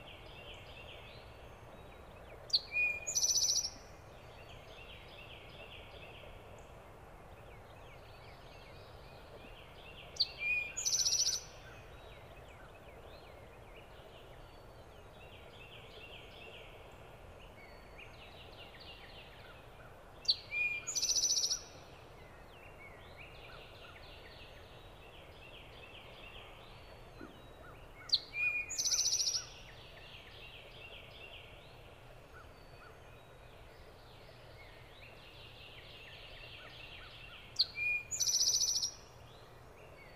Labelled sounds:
Eastern Towhee (Pipilo erythrophthalmus)